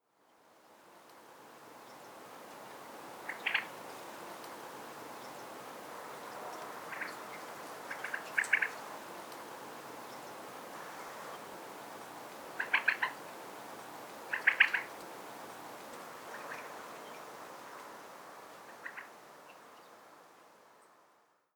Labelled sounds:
Common Moorhen (Gallinula chloropus)
- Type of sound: flight call, nocturnal flight call
- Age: adult
- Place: Ida Gerhard, Netherlands
- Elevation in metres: 10
- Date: 2021-05-05 01:57
- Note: pitfall for Common Quail (corturnix coturnix)